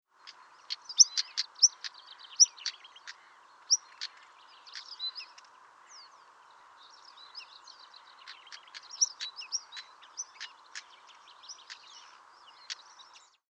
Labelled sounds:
European Stonechat (Saxicola rubicola)
- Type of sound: call
- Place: Groot Schietveld, Brecht, Antwerpen, Belgium
- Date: 2009-03-14